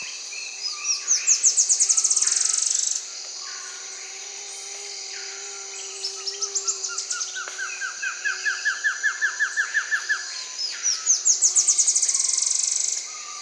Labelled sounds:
Chestnut-shouldered Antwren (Euchrepomis humeralis)
- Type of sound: song
- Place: Reserva Natural Palmarí, Rio Javarí, AM, Brazil
- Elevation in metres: 80
- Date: 2018-09-06 09:00